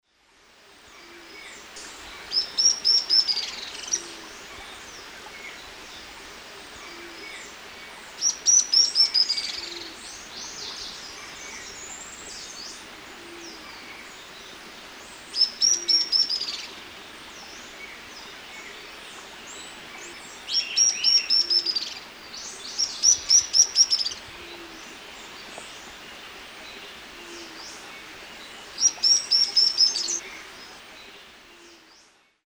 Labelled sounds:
Line-cheeked Spinetail (Cranioleuca antisiensis)
- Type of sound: song
- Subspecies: antisiensis
- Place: Loja: Celica-Guachanamá road, Ecuador
- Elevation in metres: 2100